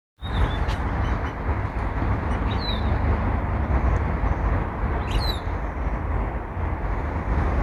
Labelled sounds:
Pine Grosbeak (Pinicola enucleator)
- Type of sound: call
- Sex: female
- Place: Karlstad, Klara, Härolden 1, Sweden
- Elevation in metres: 50
- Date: 2019-11-06 09:50